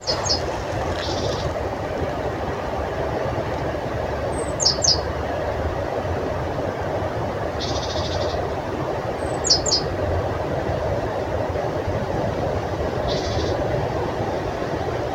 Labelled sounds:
Great Tit (Parus major)
- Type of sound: call, subsong
- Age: adult
- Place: Legnaro, Province of Padua, Veneto, Italy
- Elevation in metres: 10
- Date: 2023-02-24 16:30